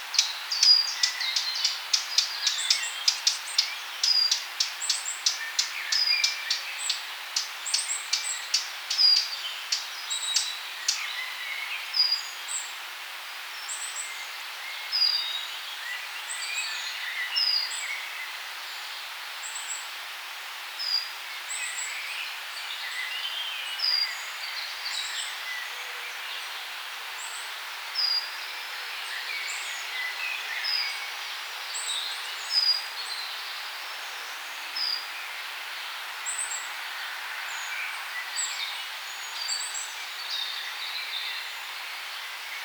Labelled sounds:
Coal Tit (Periparus ater)